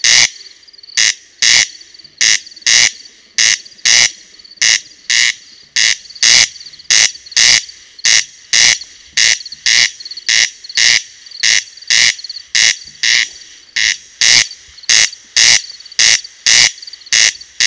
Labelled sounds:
Corn Crake (Crex crex)
- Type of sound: song